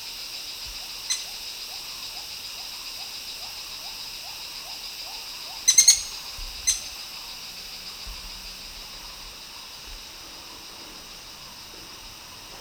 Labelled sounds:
Maroon Woodpecker (Blythipicus rubiginosus)